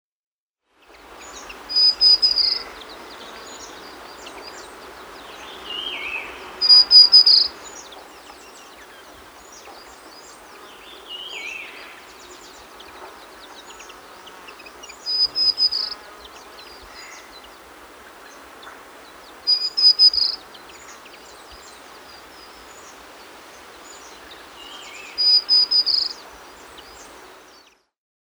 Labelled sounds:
White-browed Fulvetta (Fulvetta vinipectus)
- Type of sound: song
- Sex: male
- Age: adult
- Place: Pele La, Bhutan
- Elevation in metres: 3100
- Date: 1994-05-03 11:15